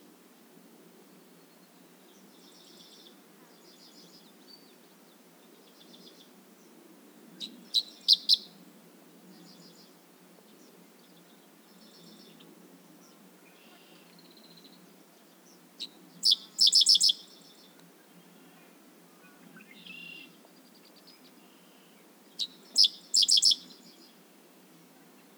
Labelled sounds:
Dickcissel (Spiza americana)
- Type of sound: song